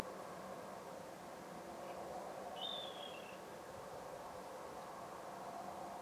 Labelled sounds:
Water Rail (Rallus aquaticus)
- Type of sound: flight call, nocturnal flight call
- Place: Résidence Bichat (near Châlons-en-Champagne), Marne, Grand Est, France
- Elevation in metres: 90
- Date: 2024-04-05 02:00